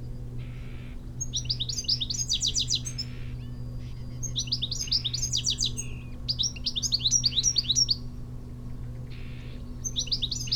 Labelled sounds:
European Goldfinch (Carduelis carduelis)